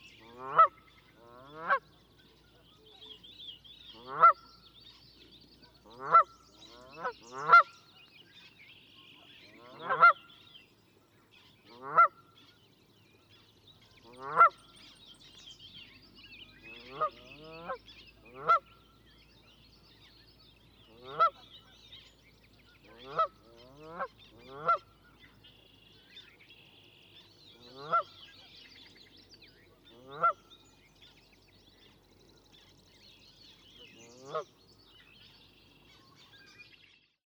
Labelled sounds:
Canada Goose (Branta canadensis)
- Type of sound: call